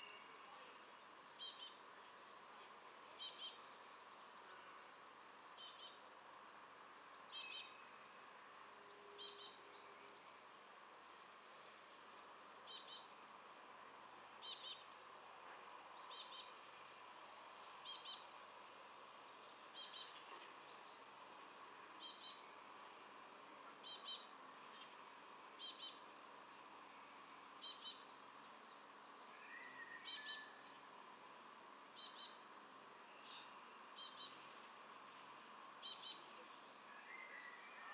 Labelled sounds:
Eurasian Blue Tit (Cyanistes caeruleus)